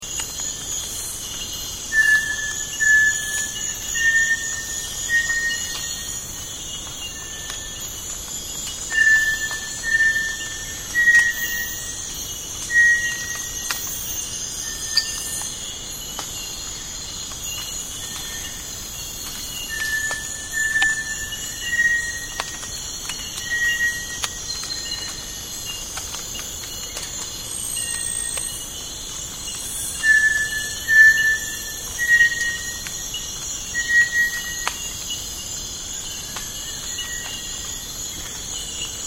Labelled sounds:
Bartlett's Tinamou (Crypturellus bartletti)
- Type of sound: song
- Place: Sachavacayoc Lodge, Tambopata, Peru
- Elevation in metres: 270
- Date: 2003-10-02 4:50